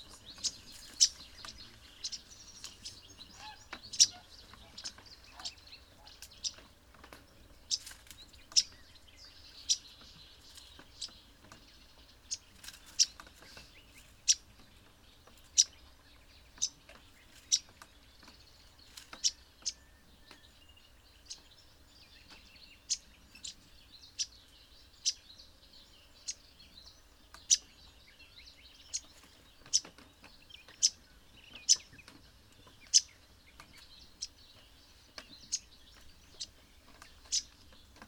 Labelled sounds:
Cetti's Warbler (Cettia cetti)
- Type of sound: call